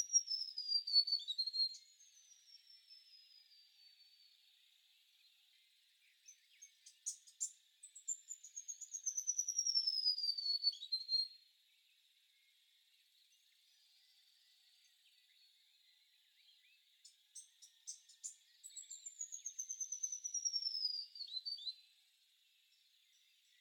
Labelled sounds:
Grey Fantail (Rhipidura albiscapa)
- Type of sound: song